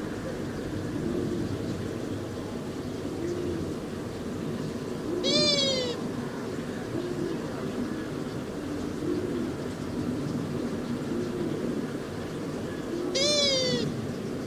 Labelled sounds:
Long-eared Owl (Asio otus)
- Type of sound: call